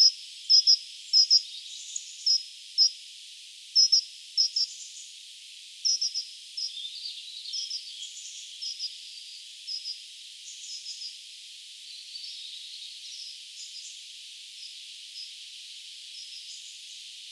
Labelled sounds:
Dunnock (Prunella modularis)
- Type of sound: nocturnal flight call